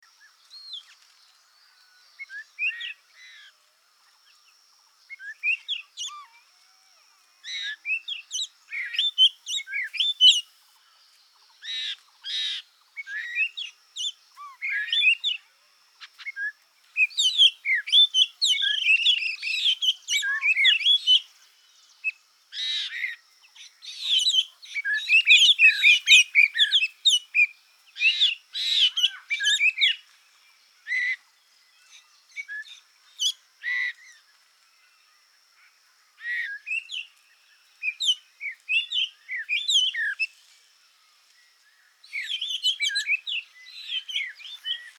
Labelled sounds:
Rufous-necked Laughingthrush (Pterorhinus ruficollis)
- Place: Yongkola, Bhutan
- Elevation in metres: 1600
- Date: 2023-04-26 17:40
- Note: Minimal editing to remove transients and reduce low frequency noise